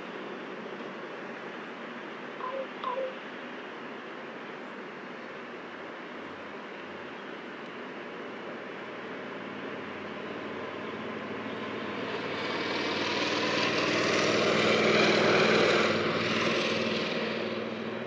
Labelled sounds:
Northern Raven (Corvus corax)
- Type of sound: call